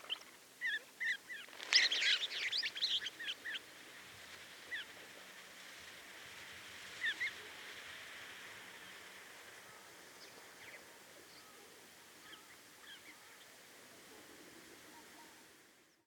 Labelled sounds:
Black Lark (Melanocorypha yeltoniensis)